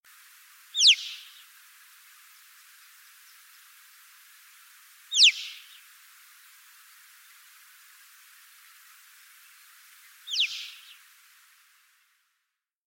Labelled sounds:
Alpine Chough (Pyrrhocorax graculus)
- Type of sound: call
- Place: Rüeggisberg, Seftigen, Bern, Switzerland
- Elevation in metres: 1900
- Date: 2017-06-10 06:00